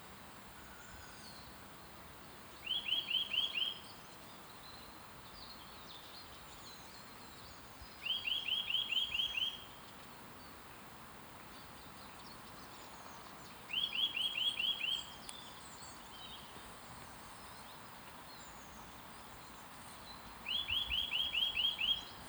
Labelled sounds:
Eurasian Nuthatch (Sitta europaea)
- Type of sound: song
- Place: Kungsbergsmaden, Botkyrka Municipality, Stockholms län, Sweden
- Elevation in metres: 10
- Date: 2024-04-17 10:30
- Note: Amplification, noise filtering